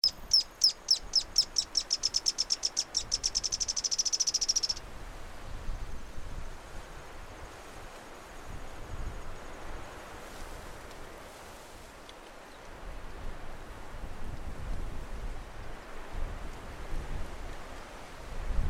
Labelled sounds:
Straight-billed Reedhaunter (Limnoctites rectirostris)
- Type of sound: song
- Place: Rocha, Uruguay
- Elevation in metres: 20
- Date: 2016-01-28 13:30
- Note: On the edge of the road in a "caraguatal", three meters from a nest of Phacellodomus striticollis, bird respond to playback